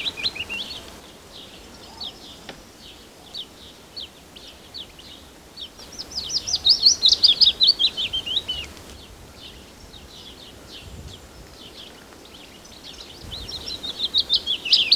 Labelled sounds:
Willow Warbler (Phylloscopus trochilus)